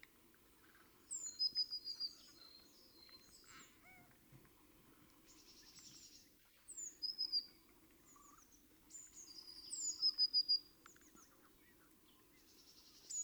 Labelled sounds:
Eurasian Blue Tit (Cyanistes caeruleus)
- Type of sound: song